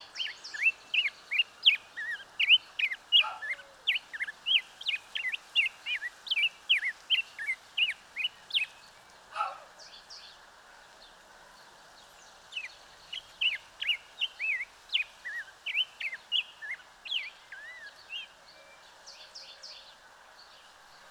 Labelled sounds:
Black-headed Grosbeak (Pheucticus melanocephalus)
- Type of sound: song
- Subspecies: melanocephalus
- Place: Lomas de Bezares Miguel Hidalgo Mexico city, Mexico
- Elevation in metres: 2500
- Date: 2019-06-15 18:30